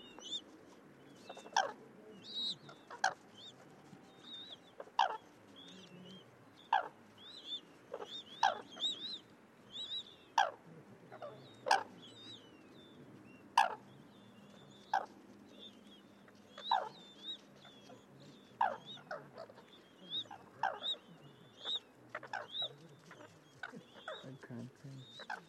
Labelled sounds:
Red-crowned Crane (Grus japonensis)
- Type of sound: call